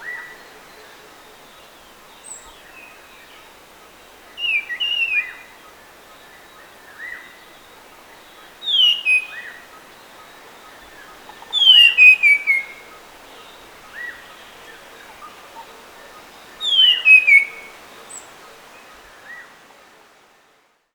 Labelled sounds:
Spotted Ground Thrush (Geokichla guttata)
- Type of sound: song